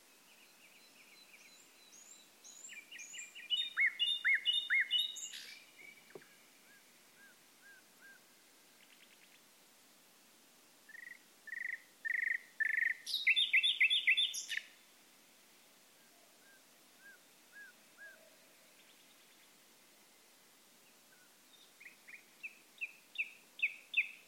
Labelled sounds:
Common Nightingale (Luscinia megarhynchos)
- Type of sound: song